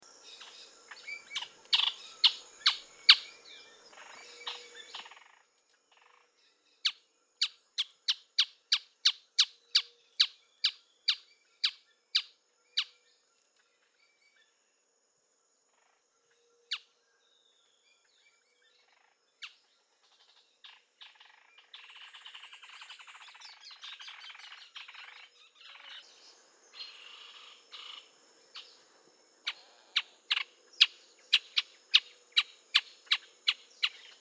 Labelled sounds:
Plain Softtail (Thripophaga fusciceps)
- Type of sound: call, duet, song
- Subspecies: fusciceps
- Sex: female, male
- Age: adult
- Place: RN Chuchini, Beni Department, Bolivia
- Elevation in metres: 150
- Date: 2021-11-10 07:22
- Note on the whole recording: not seen; calls, churrs, rattles; interval shortened at 0:26 (long series of calls) and 2:10 (full loud duet)